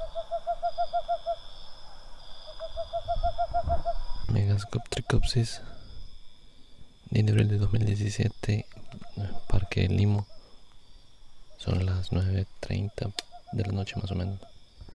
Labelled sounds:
Whiskered Screech Owl (Megascops trichopsis)
- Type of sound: song